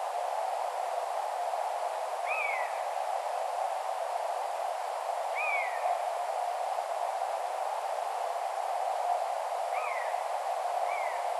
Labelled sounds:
Common Buzzard (Buteo buteo)